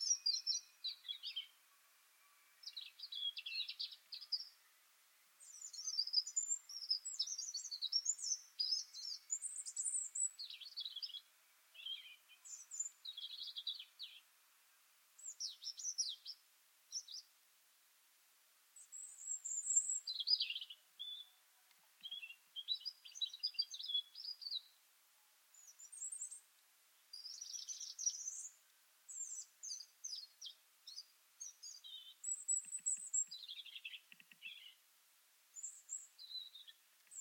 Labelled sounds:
European Robin (Erithacus rubecula)
- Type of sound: song